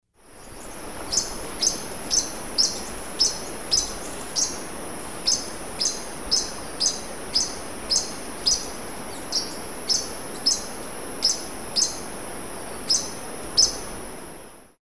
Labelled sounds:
Brown Violetear (Colibri delphinae)
- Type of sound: song
- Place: Napo: Cascada San Rafael ('Coca Falls'), Ecuador
- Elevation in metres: 1300